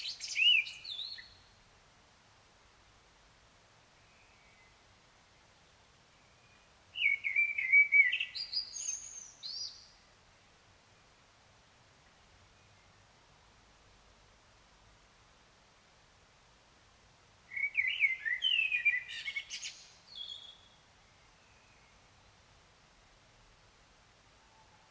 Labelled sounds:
Common Blackbird (Turdus merula)
- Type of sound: song